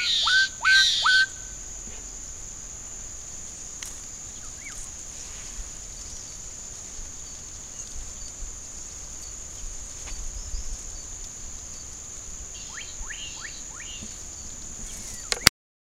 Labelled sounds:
Black-capped Donacobius (Donacobius atricapilla)
- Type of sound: song